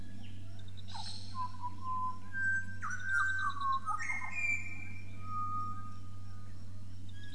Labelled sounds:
Pied Butcherbird (Cracticus nigrogularis)
- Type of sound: duet, song
- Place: K09, Kakadu, West Arnhem Shire, Northern Territory, Australia
- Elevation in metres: 30
- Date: 2018-05-05 06:50
- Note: Sounds like a duet